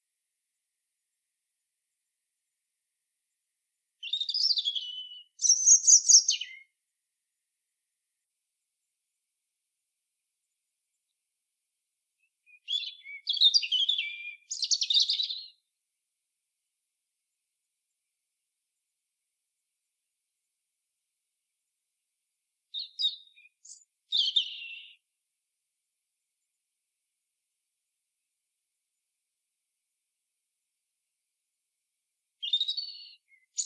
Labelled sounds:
European Robin (Erithacus rubecula)
- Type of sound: song